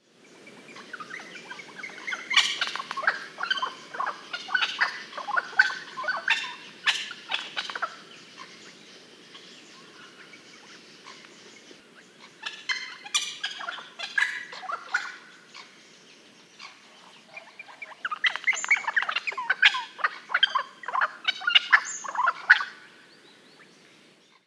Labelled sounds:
Western Wattlebird (Anthochaera lunulata)
- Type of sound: song
- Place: Tomingley Rd, Dryandra Woodland, Western Australia, Australia
- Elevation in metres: 340
- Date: 2017-07-25 08:30